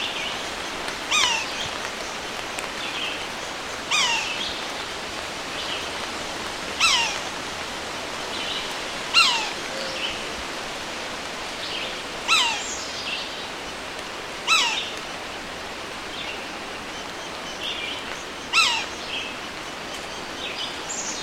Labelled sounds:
Yellow-bellied Sapsucker (Sphyrapicus varius)
- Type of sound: call